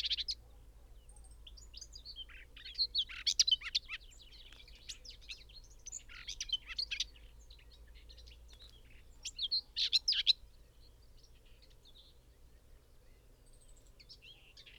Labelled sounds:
Common Whitethroat (Curruca communis)
- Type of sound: song